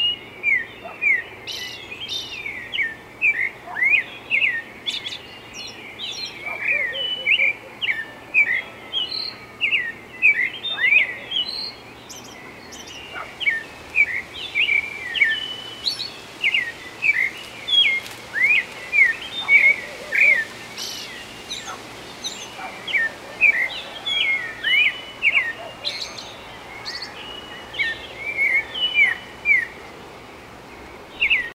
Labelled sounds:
Clay-colored Thrush (Turdus grayi)
- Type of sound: song